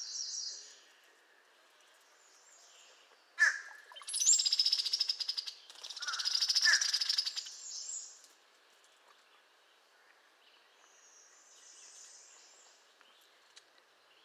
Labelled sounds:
Brown-headed Cowbird (Molothrus ater)